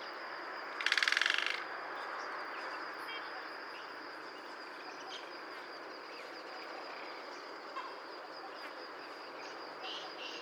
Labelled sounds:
Sind Woodpecker (Dendrocopos assimilis)
- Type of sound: drumming